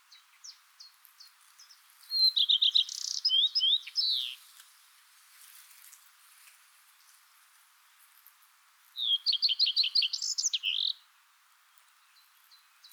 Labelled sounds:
Common Redstart (Phoenicurus phoenicurus)
- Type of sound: song